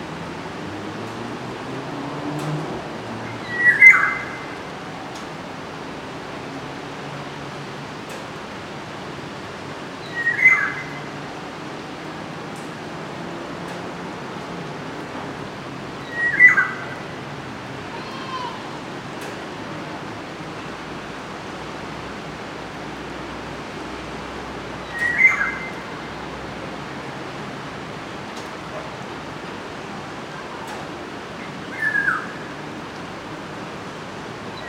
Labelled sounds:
Black-Naped Oriole (Oriolus chinensis)
- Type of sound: song